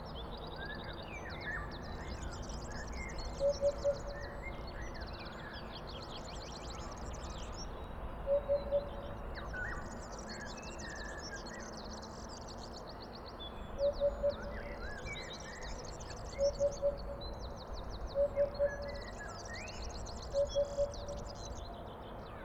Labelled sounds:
Eurasian Hoopoe (Upupa epops)
- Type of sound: song